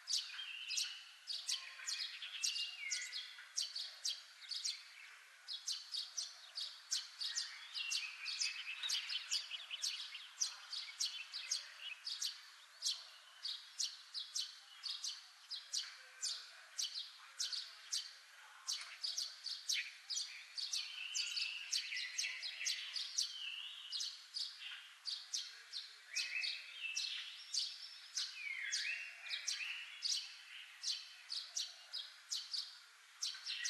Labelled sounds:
Eurasian Tree Sparrow (Passer montanus)